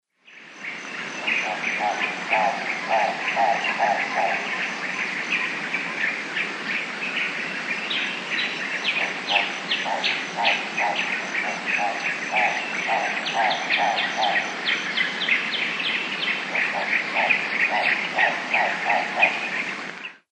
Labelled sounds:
Hartlaub's Turaco (Tauraco hartlaubi)
- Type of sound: call
- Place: Gatwamba Forest, Kenya
- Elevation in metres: 2300
- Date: 2012-02-02 9:30